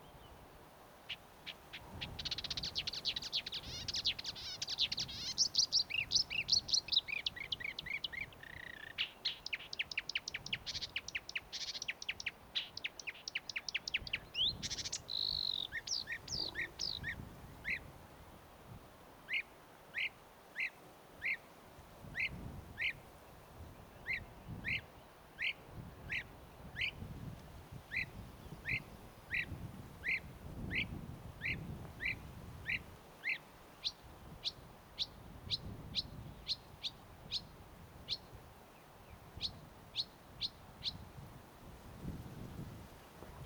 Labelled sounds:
Marsh Warbler (Acrocephalus palustris)
- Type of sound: song